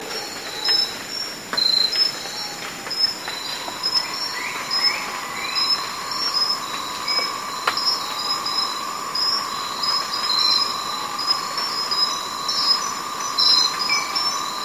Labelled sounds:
Vermiculated Screech Owl (Megascops vermiculatus)
- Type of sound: call
- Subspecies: vermiculatus
- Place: Donoso, Colon, Panama
- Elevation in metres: 130
- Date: 2014-08-06 20:00
- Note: This owl is really common in this part of Donoso, Colon. I would say really common in mature forest. My first encounter with this owl was last month where I was able to take a picture. So far as I know, this is the eastern most record for Panama